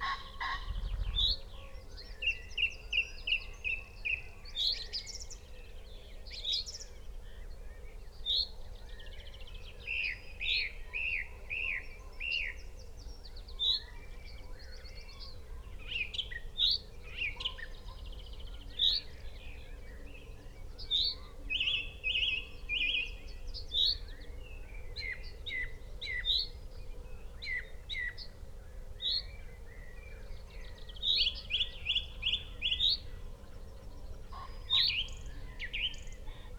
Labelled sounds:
Song Thrush (Turdus philomelos)
- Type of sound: song